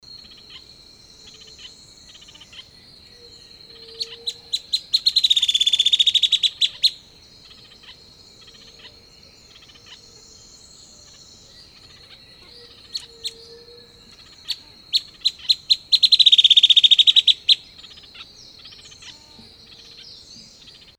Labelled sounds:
Lesser Woodcreeper (Xiphorhynchus fuscus)
- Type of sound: call
- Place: Turvo, Turvo, Paraná, Brazil
- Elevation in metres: 1000
- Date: 2014-10-15 06:14